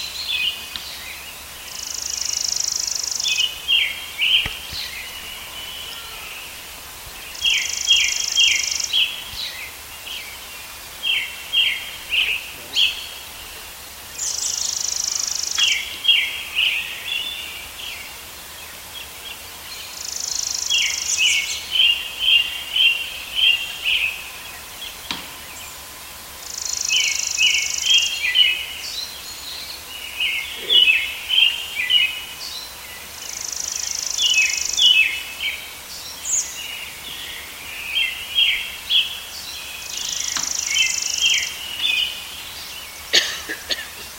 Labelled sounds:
Chipping Sparrow (Spizella passerina)